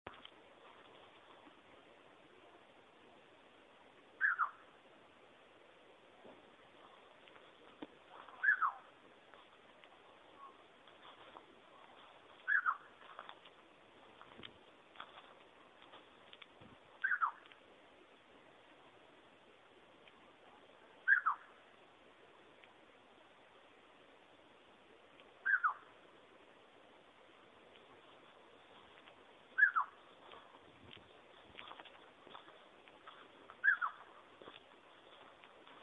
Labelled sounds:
Rusty-cheeked Scimitar Babbler (Erythrogenys erythrogenys)
- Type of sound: song
- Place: Village Dhamas, Almora Range, Almora, Uttarakhand, India
- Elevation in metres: 1650
- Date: 2013-10-11 17:02